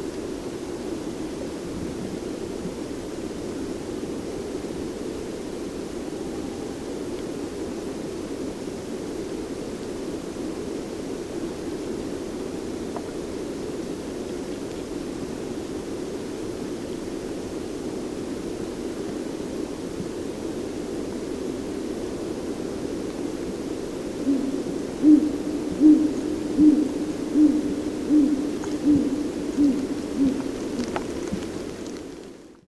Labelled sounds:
Great Grey Owl (Strix nebulosa)
- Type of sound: song